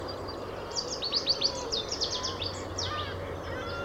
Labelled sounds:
Cetti's Warbler (Cettia cetti)
- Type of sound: song
- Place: Moses Road, Cork, County Cork, Ireland
- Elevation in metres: 0
- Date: 2022-03-27 06:30
- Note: sp-p1 dodotronic. bird singing for a few days